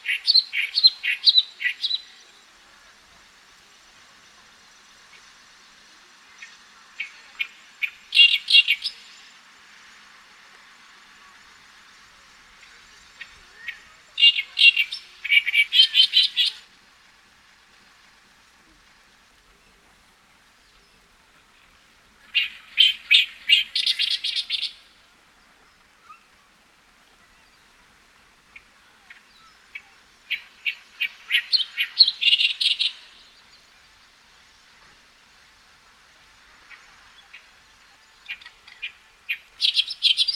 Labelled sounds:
Clamorous Reed Warbler (Acrocephalus stentoreus)